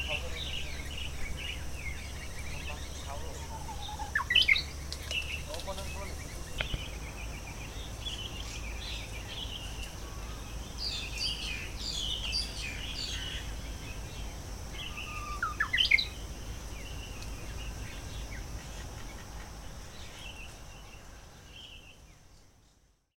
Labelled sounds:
Manchurian Bush Warbler (Horornis canturians)
- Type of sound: song